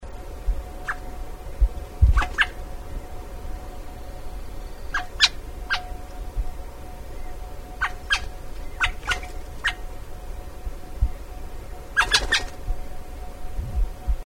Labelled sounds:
Great Thrush (Turdus fuscater)
- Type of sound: song
- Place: Parque Natural Sumapaz, Laguna de Chisaca, Colombia
- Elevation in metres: 3800
- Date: 2011-08-15 08:00